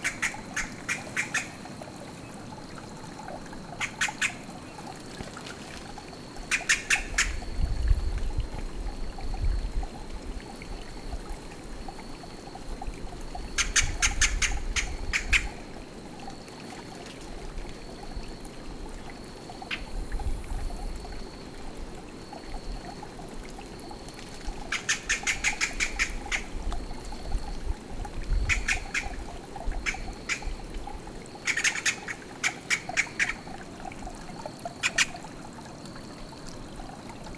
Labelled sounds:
Russet-backed Oropendola (Psarocolius angustifrons)
- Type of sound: call